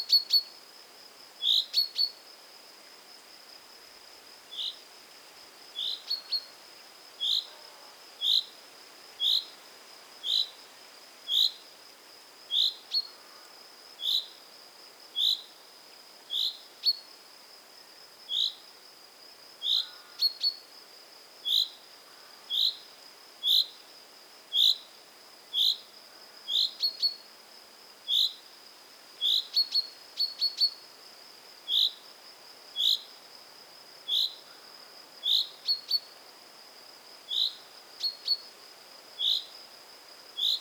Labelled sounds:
Common Chaffinch (Fringilla coelebs)